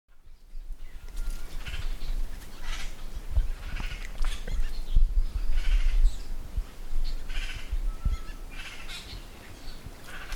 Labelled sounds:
Yucatan Jay (Cyanocorax yucatanicus)
- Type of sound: call
- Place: Río Bec Dreams, Mexico
- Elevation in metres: 260
- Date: 2017-01-01 07:00
- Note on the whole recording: Mixed calls from a family group, including regular chatter calls and strange "hurur" type calls. Foraging in the understory in second growth at the hotel